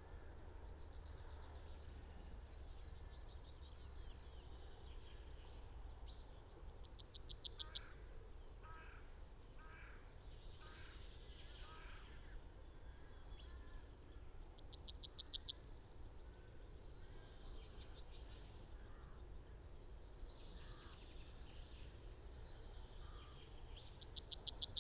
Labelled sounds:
Yellowhammer (Emberiza citrinella)